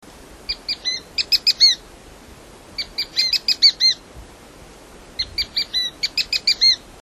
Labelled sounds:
Rusty-headed Spinetail (Synallaxis fuscorufa)
- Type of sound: call
- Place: RNA El Dorado, Sierra de Santa Marta, Magdalena, Colombia
- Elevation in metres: 2600
- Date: 2006-09-03 9:47
- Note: 2 birds calling. Response to playback